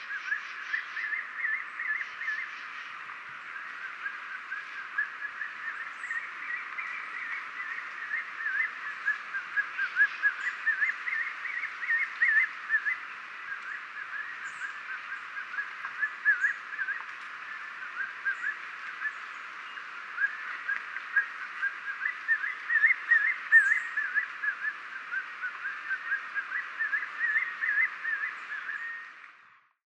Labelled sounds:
Crowned Eagle (Stephanoaetus coronatus)
- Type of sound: display flight